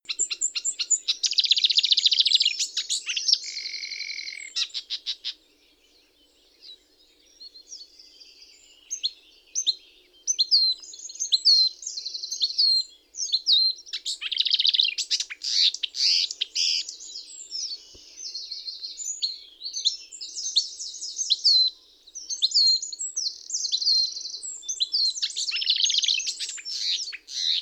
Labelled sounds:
Marsh Warbler (Acrocephalus palustris)
- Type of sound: song
- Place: cambridgeshire, United Kingdom
- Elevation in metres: 1
- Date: 2016-06-06 06:30